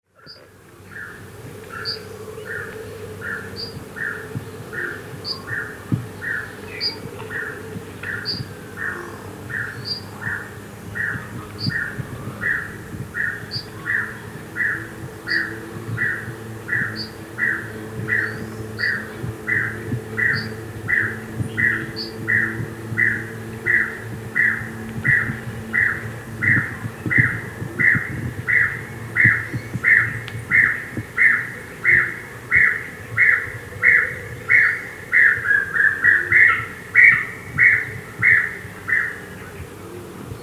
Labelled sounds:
Tawny-breasted Tinamou (Nothocercus julius)
- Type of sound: song
- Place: Loja: Cajanuma, Ecuador
- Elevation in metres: 2635
- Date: 1996-12-29 09:15